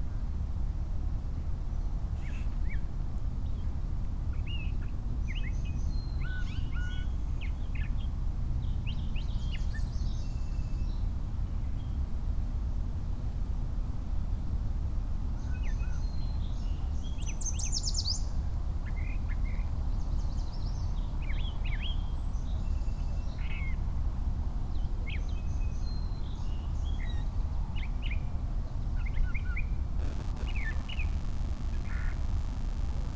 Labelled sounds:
Brown Thrasher (Toxostoma rufum)
- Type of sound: song